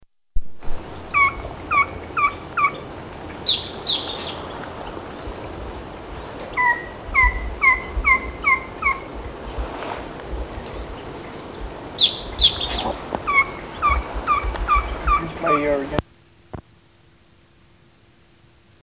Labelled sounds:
Uniform Antshrike (Thamnophilus unicolor)
- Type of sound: Song
- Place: Paty Trail, Huanuco, Peru
- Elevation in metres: 2205
- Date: 2003-06-16 09:30
- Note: Pair response to playback